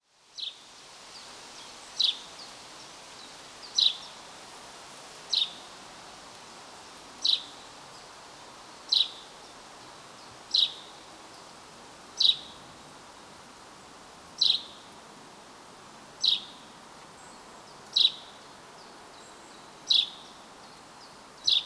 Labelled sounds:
Common Chaffinch (Fringilla coelebs)
- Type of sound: begging call
- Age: juvenile
- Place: Katowice Voivodeship (near Katowice), Katowice, śląskie, Poland
- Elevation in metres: 260
- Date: 2019-07-06 12:40
- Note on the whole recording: Mixed forest, high pass filter 2400 Hz 6dB, ZOOM H1n